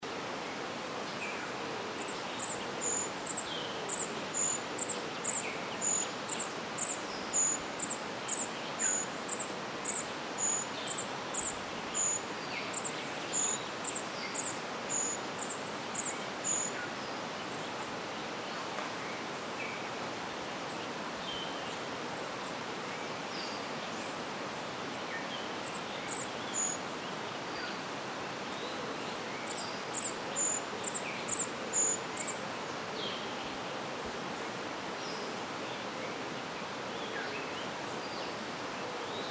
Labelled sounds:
Puerto Rican Spindalis (Spindalis portoricensis)
- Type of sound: song
- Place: Casa Cubuy, El Yunque NP, Puerto Rico
- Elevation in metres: 400
- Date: 2009-04-04 07:30